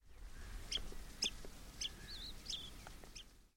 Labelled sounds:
Long-billed Pipit (Anthus similis)
- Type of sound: flight call
- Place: Wamm Farms, Dibba Al Fujairah, Fujairah, United Arab Emirates
- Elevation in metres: 20
- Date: 2017-11-24 08:30
- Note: Single bird walking in grass at close range; then flushed and called as flew up